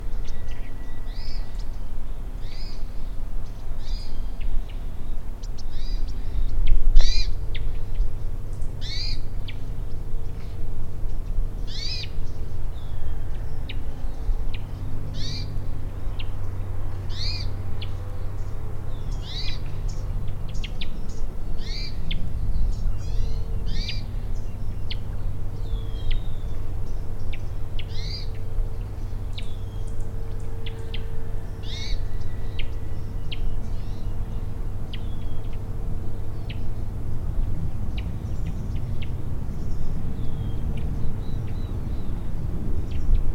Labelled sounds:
Hermit Thrush (Catharus guttatus)
- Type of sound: song
- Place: Rubio Canyon, Altadena, San Gabriel Mountains, Los Angeles County, California, United States
- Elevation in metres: 550
- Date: 2018-12-01 09:34
- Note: Two hermit thrush vocalizations: "chucking" and "vreee" calls recorded in chaparral. Equipment: Sony PCM-M10 recorder and a Sennheiser ME67 microphone. Edits: trimmed